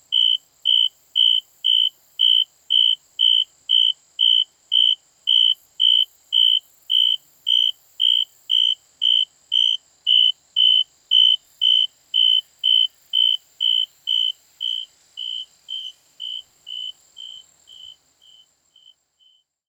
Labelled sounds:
Oecanthus euryelytra
- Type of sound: calling song